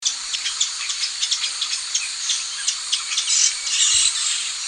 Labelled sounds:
Yellow-billed Nuthatch (Sitta solangiae)
- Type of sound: call
- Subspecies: fortior
- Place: Ho Tuyen Lam, Da Lat, Vietnam
- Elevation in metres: 1400
- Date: 2010-03-09
- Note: in mixed species flock